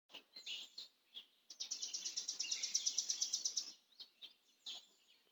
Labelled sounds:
Yellow-billed Nuthatch (Sitta solangiae)
- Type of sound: call
- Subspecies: chienfengensis
- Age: adult
- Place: Hainan, China
- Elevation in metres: 1100
- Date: 2021-03-14 17:48